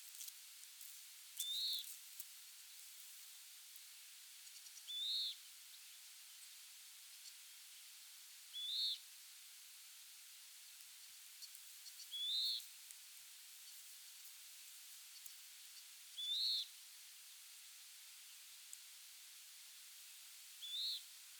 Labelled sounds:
Western Wood Pewee (Contopus sordidulus)
- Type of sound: call
- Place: Reno, Washoe County, Nevada, United States
- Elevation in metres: 1400
- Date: 2023-07-15 08:00